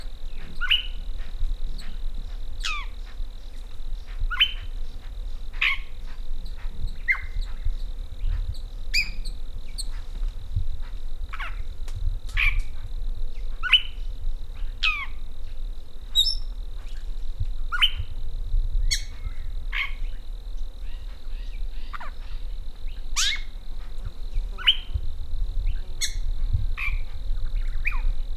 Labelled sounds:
Blue Mockingbird (Melanotis caerulescens)
- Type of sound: song
- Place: Gomez Farias, Tamaulipas, Mexico
- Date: 2005-12-29 10:30